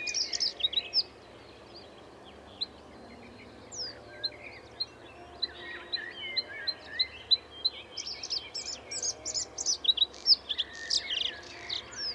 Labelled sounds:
Bluethroat (Luscinia svecica)
- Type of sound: song